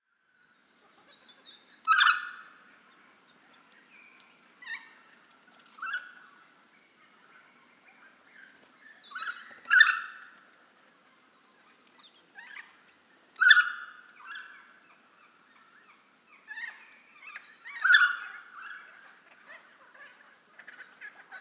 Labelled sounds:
Noisy Friarbird (Philemon corniculatus)
- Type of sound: call
- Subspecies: monachus
- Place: Gilgai Wetland, Pilliga, New South Wales, Australia
- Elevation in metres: 220
- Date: 2020-06-28 08:30